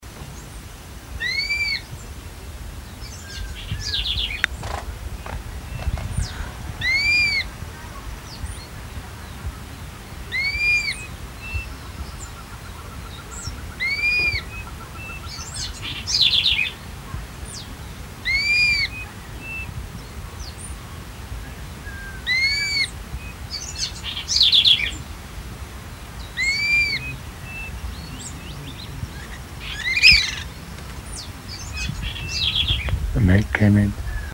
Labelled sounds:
Dusky-capped Flycatcher (Myiarchus tuberculifer)
- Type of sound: call
- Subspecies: atriceps
- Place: Azuay: upper Yunguilla Valley, Ecuador
- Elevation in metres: 1650
- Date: 2008-03-04 12:45
- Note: Pair. Semi-arid scrub